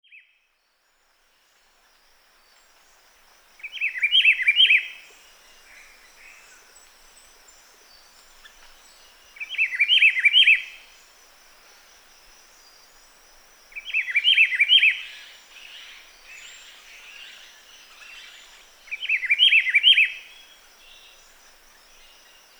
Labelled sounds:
Rufous-browed Peppershrike (Cyclarhis gujanensis)
- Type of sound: canto
- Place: RPPN Serra Bonita, Brazil
- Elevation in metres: 865
- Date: 2019-09-02 10:50